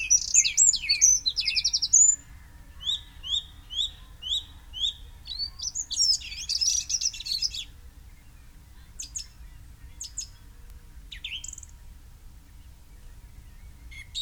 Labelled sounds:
Song Thrush (Turdus philomelos)
- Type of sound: song